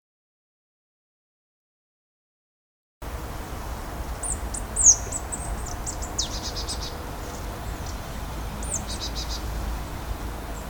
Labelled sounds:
Marsh Tit (Poecile palustris)
- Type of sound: call
- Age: adult
- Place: Gmina Swarzędz (near Poznań), Poznań, wielkopolskie, Poland
- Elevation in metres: 70
- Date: 2019-11-08 16:00